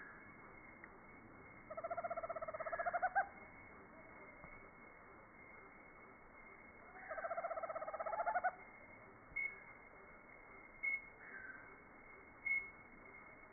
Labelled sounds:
Tropical Screech Owl (Megascops choliba)
- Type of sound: song